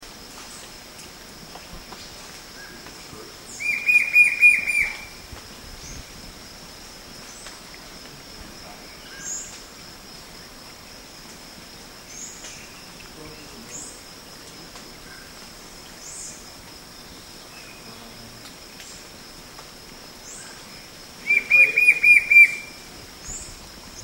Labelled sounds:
White-shouldered Fire-eye (Pyriglena leucoptera)
- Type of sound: song
- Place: RPPN Serra Bonita, Camacan, Bahia., Brazil
- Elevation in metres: 850
- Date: 2014-01-12 07:00